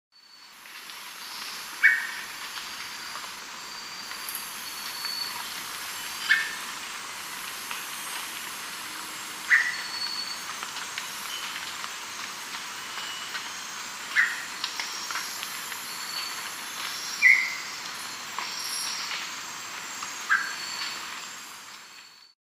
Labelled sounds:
Pale-vented Thrush (Turdus obsoletus)
- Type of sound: call
- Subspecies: parambanus
- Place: Esmeraldas: Playa de Oro, foothill zone ca. 7 km E of village, Río Santiago, Ecuador
- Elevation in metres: 200
- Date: 1997-05-04